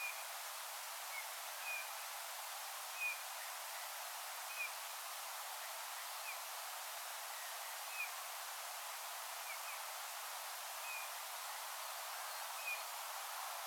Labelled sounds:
Eurasian Bullfinch (Pyrrhula pyrrhula)
- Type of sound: call